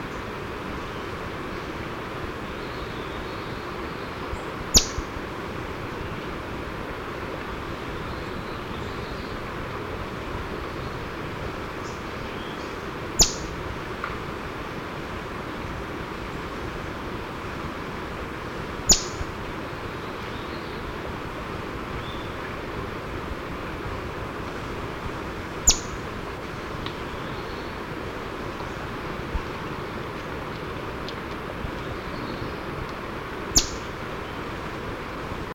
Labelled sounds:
Flavescent Flycatcher (Myiophobus flavicans)
- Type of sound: call